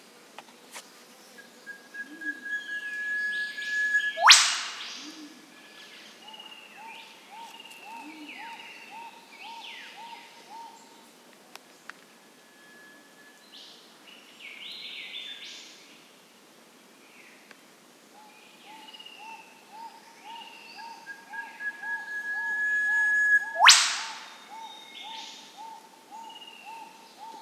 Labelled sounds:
Eastern Whipbird (Psophodes olivaceus)
- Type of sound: song
- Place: Binna Burra, Scenic Rim Regional, Queensland, Australia
- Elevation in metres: 850
- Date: 2022-12-16 10:00